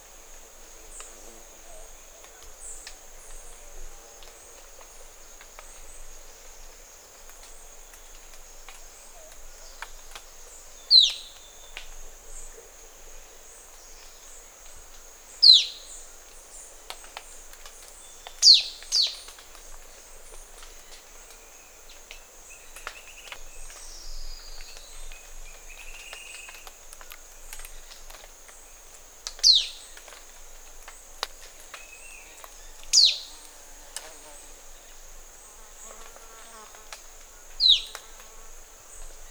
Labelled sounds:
Black-throated Antbird (Myrmophylax atrothorax)
- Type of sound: chamado